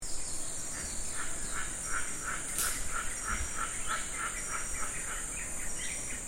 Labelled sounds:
White-thighed Hornbill (Bycanistes albotibialis)
- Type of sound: song
- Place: Lobeke National park, Gran Savanna camp, Cameroon
- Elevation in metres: 400
- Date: 2019-03-14 17:30
- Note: Same group as other recordings, but half an hour later